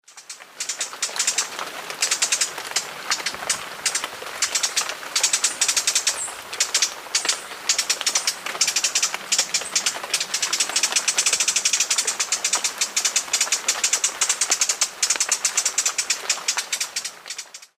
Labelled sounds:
Grey-breasted Wood Wren (Henicorhina leucophrys)
- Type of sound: scold
- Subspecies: leucophrys
- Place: Pichincha: Tandayapa ridge 3 km SSW Tandayapa, Ecuador
- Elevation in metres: 2300